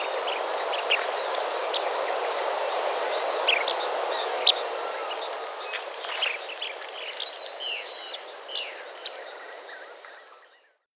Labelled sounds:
White-rumped Sandpiper (Calidris fuscicollis)
- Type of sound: flight call
- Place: Reserva Natural Palmarí, Rio Javarí, AM, Brazil
- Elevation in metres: 80
- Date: 2018-10-01 17:30
- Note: Adult